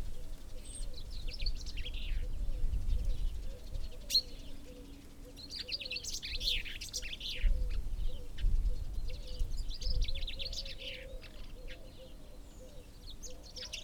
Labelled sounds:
Common Chaffinch (Fringilla coelebs)